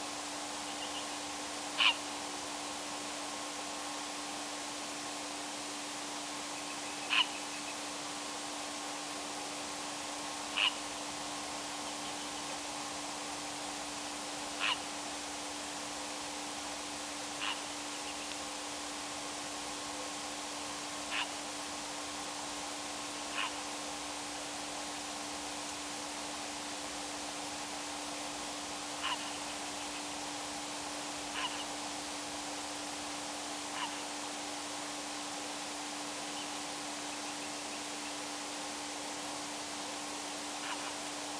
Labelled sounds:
Purple Heron (Ardea purpurea)